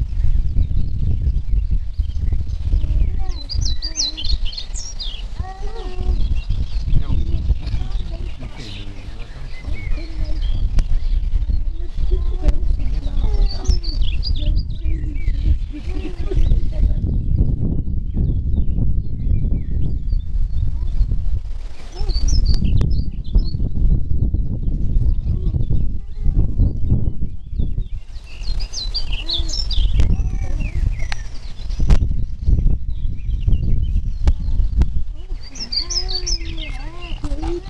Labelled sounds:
European Pied Flycatcher (Ficedula hypoleuca)
- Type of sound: song